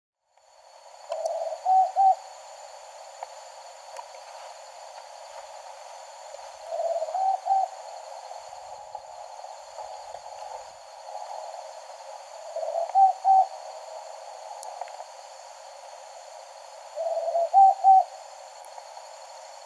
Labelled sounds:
Tropical Screech Owl (Megascops choliba)
- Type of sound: song
- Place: Rancheria Island, Coiba National Park, Veraguas, Panama
- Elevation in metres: 40
- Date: 2014-03-02 06:00